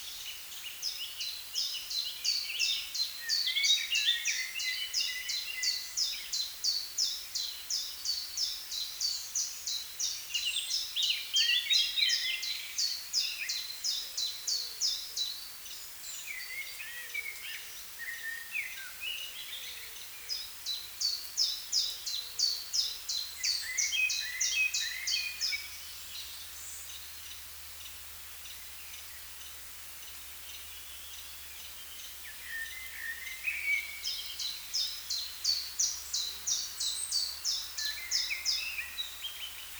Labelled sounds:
Common Chiffchaff (Phylloscopus collybita)
- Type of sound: song
- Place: Galez, Hautes-Pyrénées, Occitanie, France
- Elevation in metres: 480
- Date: 2021-05-12 07:37